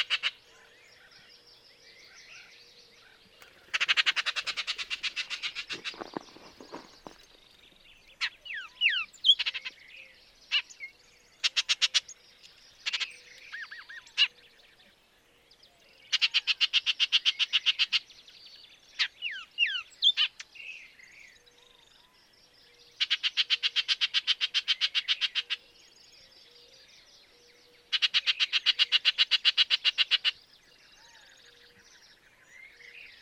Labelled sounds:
Bullock's Oriole (Icterus bullockii)